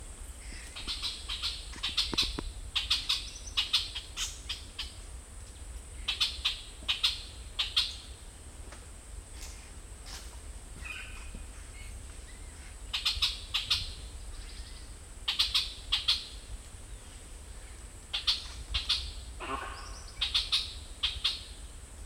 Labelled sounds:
Ochraceous Bulbul (Alophoixus ochraceus)
- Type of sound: call
- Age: adult
- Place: Kaeng Krachan National Park, Phetchaburi, Thailand
- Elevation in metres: 440
- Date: 2023-07-01 16:03